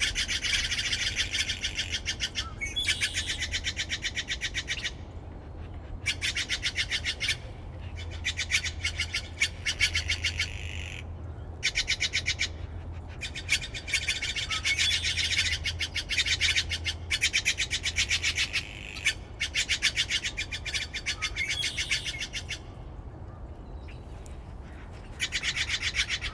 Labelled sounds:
Steller's Jay (Cyanocitta stelleri)